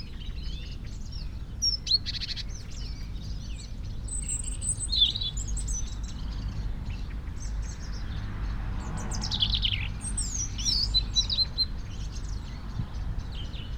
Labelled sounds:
European Robin (Erithacus rubecula)
- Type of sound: song